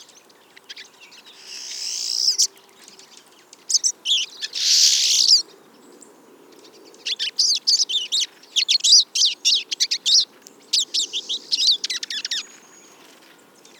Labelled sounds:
Pine Siskin (Spinus pinus)
- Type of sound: call, song
- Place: Whitnall Park, Milwaukee County, Wisconsin, United States
- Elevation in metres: 229
- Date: 2011-02-12 10:00
- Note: includes mimicry of Dark-eyed Junco tew-tew-tew calls as the last phrases of the song. For more information see: